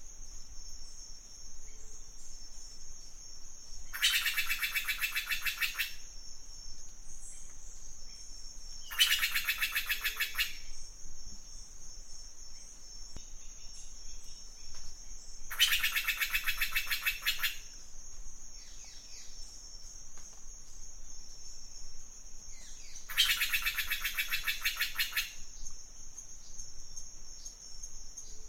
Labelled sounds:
Black-crowned Antpitta (Pittasoma michleri)
- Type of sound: call